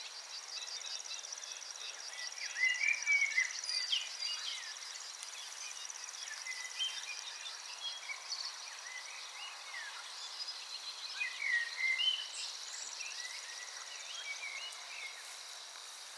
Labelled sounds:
Savi's Warbler (Locustella luscinioides)
- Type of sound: song